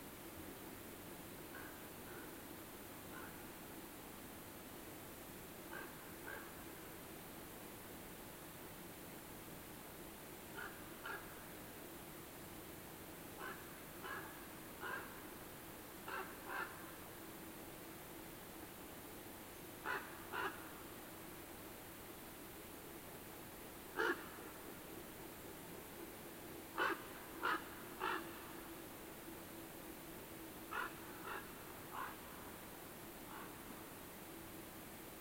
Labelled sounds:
Northern Raven (Corvus corax)
- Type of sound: call
- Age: adult
- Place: Dubrava, Brescki rajon, Brest Region, Belarus
- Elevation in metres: 160
- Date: 2022-08-28 08:56